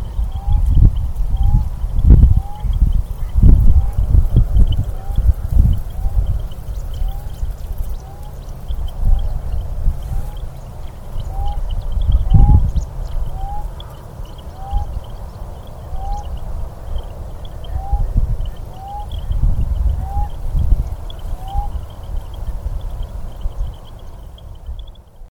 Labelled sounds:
Red-chested Flufftail (Sarothrura rufa)
- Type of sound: song